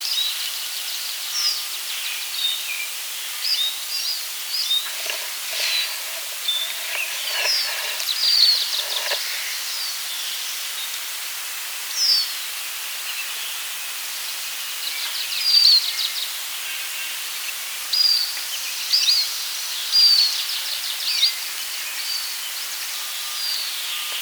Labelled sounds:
Eurasian Siskin (Spinus spinus)
- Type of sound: call, flight call
- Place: Stepantsminda, Mtskheta-Mtianeti, Georgia
- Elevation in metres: 1900
- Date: 2019-06-04 09:30